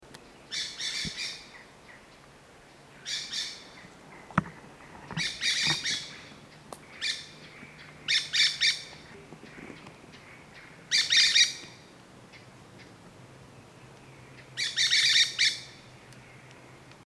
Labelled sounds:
Santarem Parakeet (Pyrrhura amazonum)
- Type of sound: call
- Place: Parauapebas, Pará, Brazil
- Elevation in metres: 700
- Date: 2019-04-25 07:00